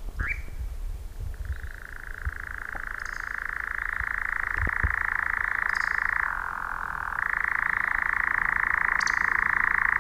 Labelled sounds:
European Nightjar (Caprimulgus europaeus)